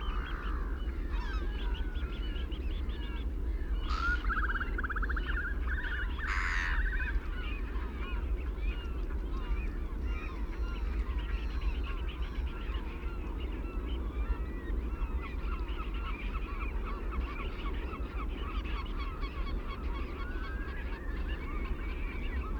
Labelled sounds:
Black-headed Gull (Chroicocephalus ridibundus)